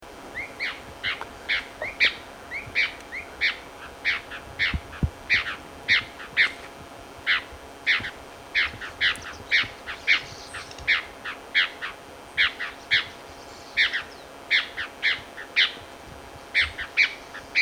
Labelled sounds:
Rufous-backed Antvireo (Dysithamnus xanthopterus)
- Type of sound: call
- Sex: female, male
- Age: adult
- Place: São José dos Campos, São Paulo, Brazil
- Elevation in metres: 1400
- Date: 2020-05-30 07:00